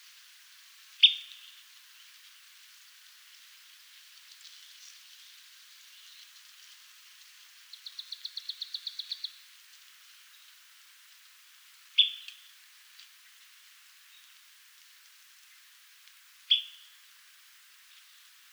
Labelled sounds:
Alder Flycatcher (Empidonax alnorum)
- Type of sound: call